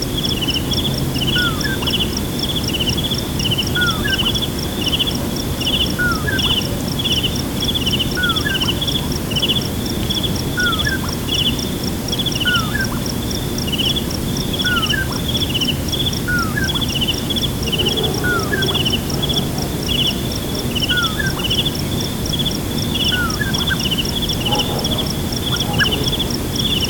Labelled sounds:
Common Poorwill (Phalaenoptilus nuttallii)